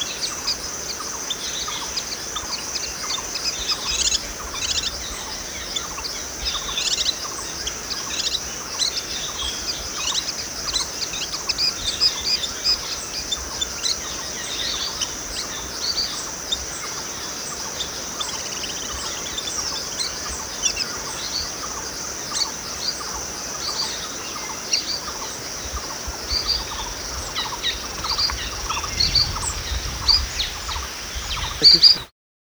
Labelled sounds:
Black-chinned Yuhina (Yuhina nigrimenta)
- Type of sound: call